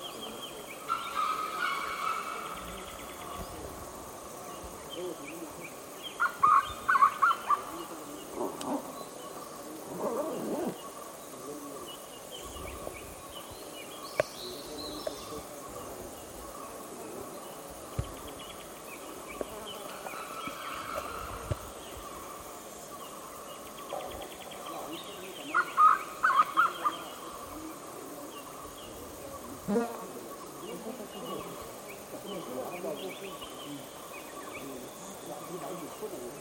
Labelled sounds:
Grey Junglefowl (Gallus sonneratii)
- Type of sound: song